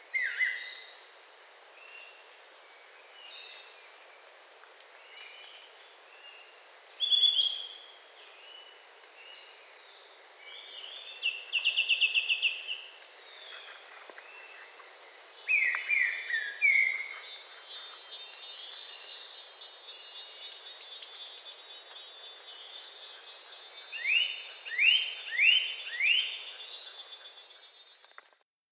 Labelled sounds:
Lawrence's Thrush (Turdus lawrencii)
- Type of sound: song